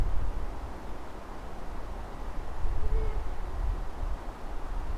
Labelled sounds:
Long-eared Owl (Asio otus)
- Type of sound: call
- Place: Great Britain (near London), Greater London, England, United Kingdom
- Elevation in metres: 70
- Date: 2021-02-17 01:45